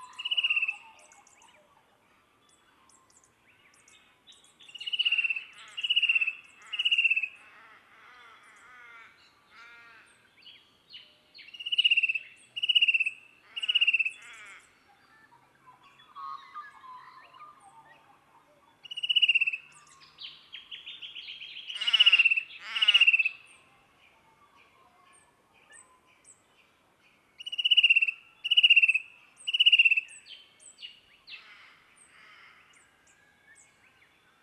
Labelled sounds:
Fan-tailed Cuckoo (Cacomantis flabelliformis)
- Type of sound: song